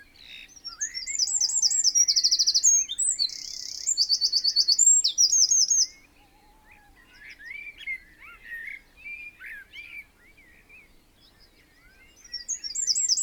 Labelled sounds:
Common Blackbird (Turdus merula)